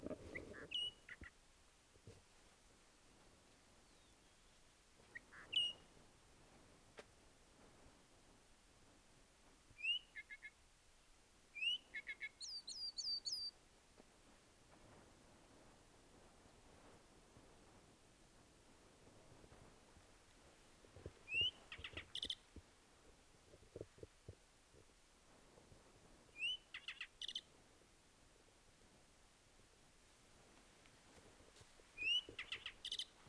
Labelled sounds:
Patagonian Mockingbird (Mimus patagonicus)
- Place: Las Cañas, Ischilín, Córdoba, Argentina
- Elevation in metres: 180
- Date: 2022-12-20 08:00